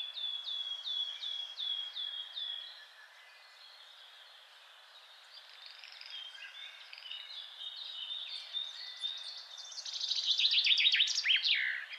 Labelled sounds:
Common Chaffinch (Fringilla coelebs)
- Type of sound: song